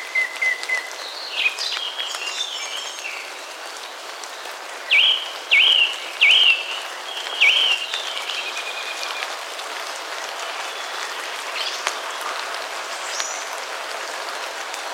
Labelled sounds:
Song Thrush (Turdus philomelos)
- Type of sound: song